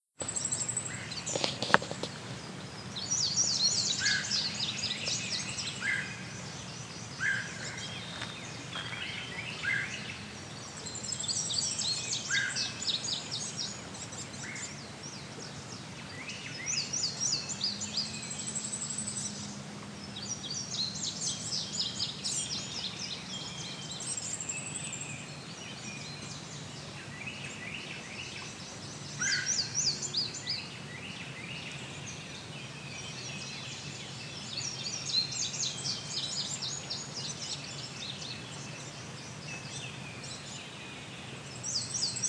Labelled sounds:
Blackpoll Warbler (Setophaga striata)
- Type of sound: song
- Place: Lake Cormorant, DeSoto County, Mississippi, United States
- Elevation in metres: 60
- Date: 2015-05-10 10:30
- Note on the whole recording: Heard while walking down road. Used playback but bird was never seen. It was singing high in the canopy